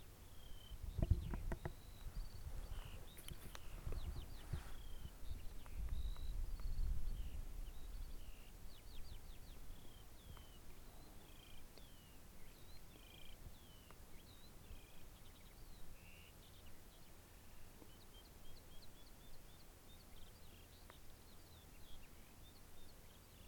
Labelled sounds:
Eurasian Skylark (Alauda arvensis)
- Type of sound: song